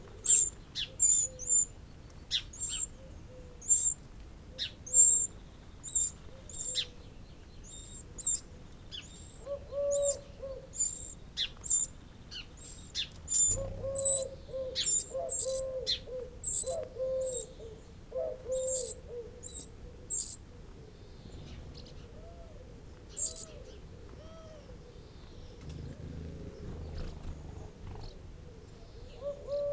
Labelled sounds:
Eurasian Wren (Troglodytes troglodytes)
- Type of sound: call
- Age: juvenile
- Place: Ryedale District (near Helperthorpe), North Yorkshire, England, United Kingdom
- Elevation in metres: 80
- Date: 2014-07-19 05:30
- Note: Wren fledgling calls ... not filtered ... LS 11 integral mics ... recorded close to nest